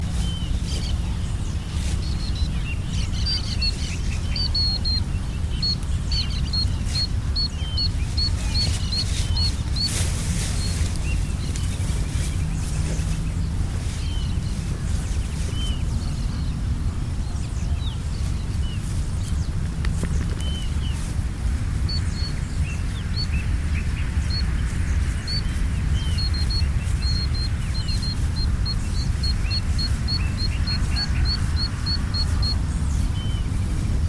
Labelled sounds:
Dwarf Tinamou (Taoniscus nanus)
- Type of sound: call
- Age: juvenile
- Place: Águas Lindas de Goiás, Águas Lindas de Goiás, Goiás, Brazil
- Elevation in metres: 1100
- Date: 2006-05-23 06:30
- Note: Amanhecer em Águas Lindas, entorno de Brasília DF. Entre a cantoria dos passaros-pretos, em área de cerrado de campo limpo próximo á mata ripária do córrego ( Divisa da Barragem) BR 040, encontramos um numero relevante dessa espécie e filhotes já ensaiando seu canto típico de chamamento